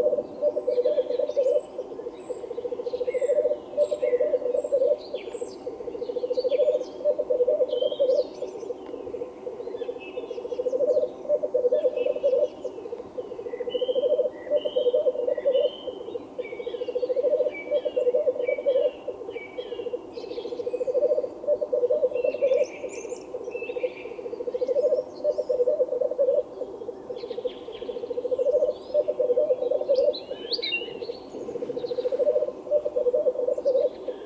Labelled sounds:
Black Grouse (Lyrurus tetrix)